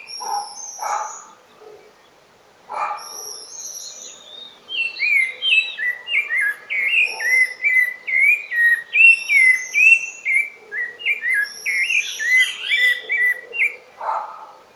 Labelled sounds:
Rufous-bellied Thrush (Turdus rufiventris)
- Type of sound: song